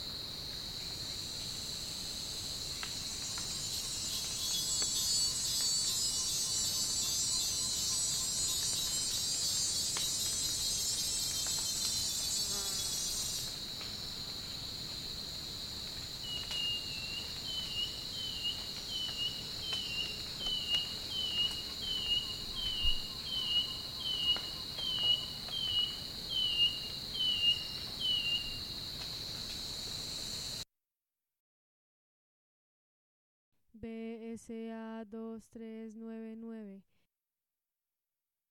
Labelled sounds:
Cinereous Mourner (Laniocera hypopyrra)